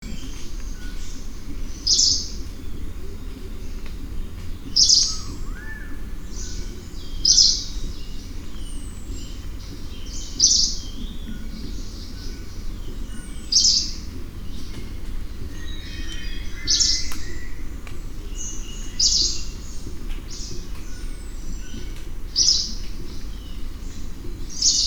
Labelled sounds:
Green Warbler (Phylloscopus nitidus)
- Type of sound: call
- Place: Tambdi Surla, Bhagwan Mahaveer Wildlife Sanctuary, Goa, India
- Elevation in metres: 190
- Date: 2013-11-26 10:30